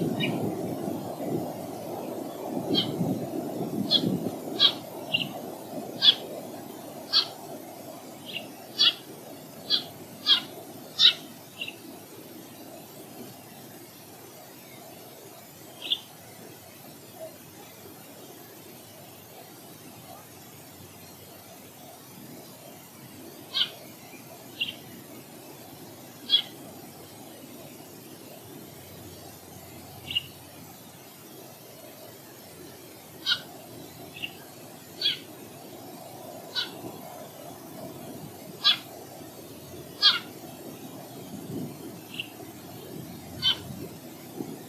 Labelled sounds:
Eurasian Tree Sparrow (Passer montanus)